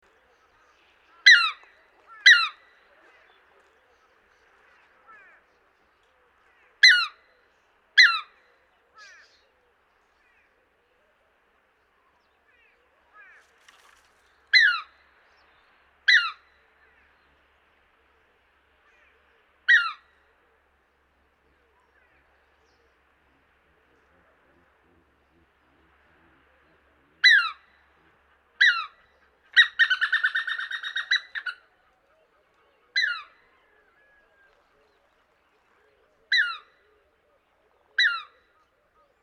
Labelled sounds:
Hemprich's Hornbill (Lophoceros hemprichii)
- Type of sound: call
- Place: Simbo Resort, Lake Langano, Ethiopia
- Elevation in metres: 1600
- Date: 2014-12-28 08:40
- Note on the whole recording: natural vocalization; calls from one of the same pair as in XC216053